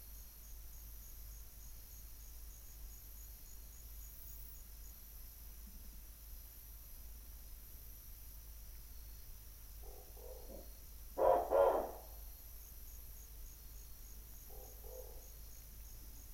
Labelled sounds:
Chaco Owl (Strix chacoensis)
- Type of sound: song